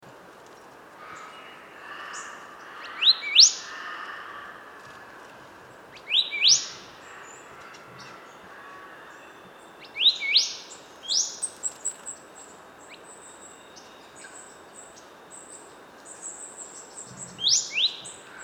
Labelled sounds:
Australian Golden Whistler (Pachycephala pectoralis)
- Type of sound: call
- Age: adult
- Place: Caveside, Meander Valley Council, Tasmania, Australia
- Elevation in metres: 420
- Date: 2020-06-28 11:30